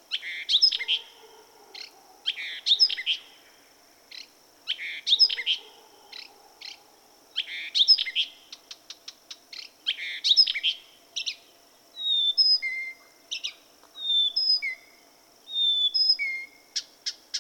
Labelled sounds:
Blyth's Reed Warbler (Acrocephalus dumetorum)